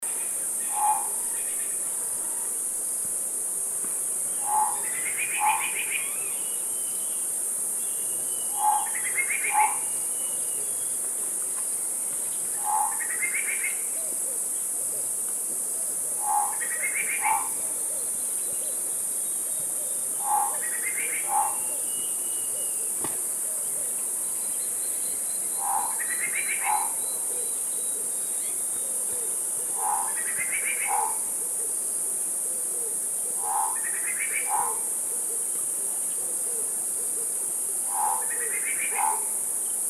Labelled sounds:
Tropical Boubou (Laniarius major)
- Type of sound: call, duet
- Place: Mmabolela Reserve, Limpopo, South Africa
- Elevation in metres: 750
- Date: 2014-11-22 18:30
- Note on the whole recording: Two Tropical Boubou's dueting, one with the frog-like 'wah, wah' call and the other with the harsh ascending call. Recorded in gallery forest by the Limpopo River at dusk. You can occasionally hear the footsteps of myself and my colleagues just as we were leaving. Recording has been amplified significantly